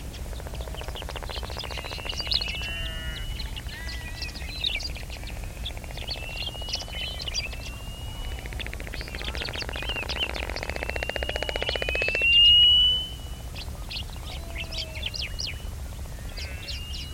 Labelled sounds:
Eastern Clapper Lark (Mirafra fasciolata)
- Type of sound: flight call